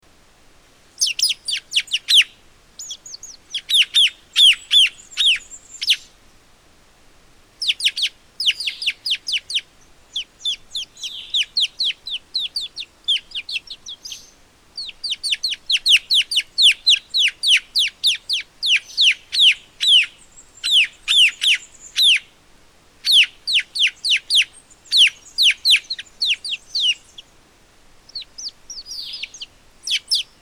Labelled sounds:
White-capped Tanager (Sericossypha albocristata)
- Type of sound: call
- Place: La Sofia road, Sucumbios, Ecuador
- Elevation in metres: 2400
- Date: 2011-09-02 11:20
- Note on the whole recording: natural vocalization; calls from a pair of birds that were part of a flock of seven